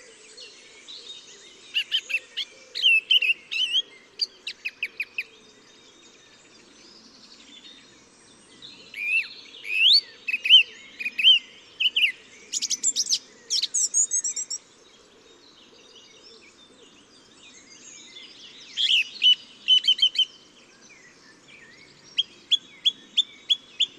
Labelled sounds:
Song Thrush (Turdus philomelos)
- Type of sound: song